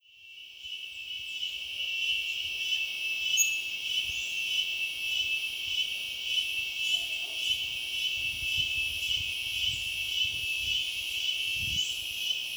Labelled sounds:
Sao Francisco Black Tyrant (Knipolegus franciscanus)
- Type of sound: song
- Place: Brasilia, Federal District, Brazil
- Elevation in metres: 800
- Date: 2023-10-01 10:37